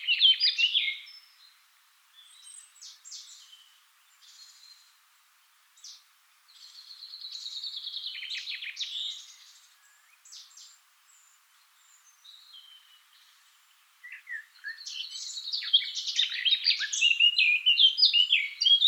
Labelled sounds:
Eurasian Blackcap (Sylvia atricapilla)